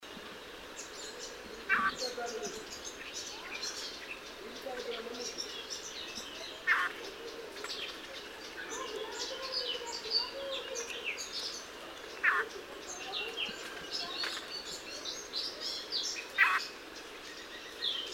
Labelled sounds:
Cape Verde Warbler (Acrocephalus brevipennis)
- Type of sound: call
- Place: Assomada, Santa Catarina, Cape Verde
- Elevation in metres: 550
- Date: 2005-01-16 09:00